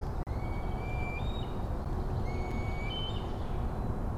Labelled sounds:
Red Kite (Milvus milvus)
- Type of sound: call
- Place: Dahme-Spreewald (near Heidesee), Brandenburg, Germany
- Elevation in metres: 40
- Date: 2014-07-02 06:55